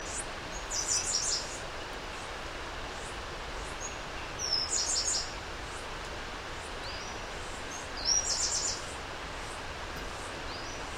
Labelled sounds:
Rufous-capped Brushfinch (Atlapetes pileatus)
- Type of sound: call, song
- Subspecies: pileatus
- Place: Mex DF entrance Desierto de los Leones, Mexico
- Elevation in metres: 2900
- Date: 2016-07-09 10:00
- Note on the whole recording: wildtronics mono amplified DR 05 tripod